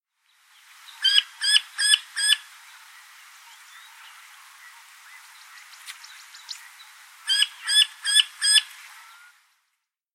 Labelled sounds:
Red-throated Wryneck (Jynx ruficollis)
- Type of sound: call
- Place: Port Alfred, Eastern Cape, South Africa
- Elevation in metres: 0
- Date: 2016-11-14 08:26
- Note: Bird calling from a stand of exotic Eucalyptus